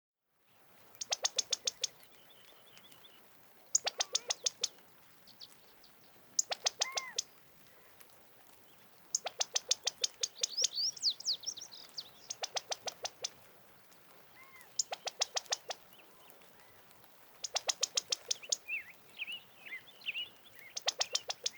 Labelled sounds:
California Quail (Callipepla californica)
- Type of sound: alarm call, song
- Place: Columbia National Wildlife Refuge, United States
- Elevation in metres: 300
- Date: 2016-06-10 00:00
- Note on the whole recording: Excerpted from a long early-June dawn recording at one of the upper marshes of the Columbia National Wildlife Refuge. The same recording was used as source for XC527959, XC527961, and XC528028. A little troop of Quail ran from one sage bush to another, but stayed in that second bush for 20-30 minute. For a good while this "pit-pit-pit" was the dominant portion of rate soundscape. It let out their little toot "song" at 6:58, 8:16, 8:55, 9:10. Unfortunately no "Chi-ca-go" calls. Filtering: a high-pass filter was used to remove some low-rumble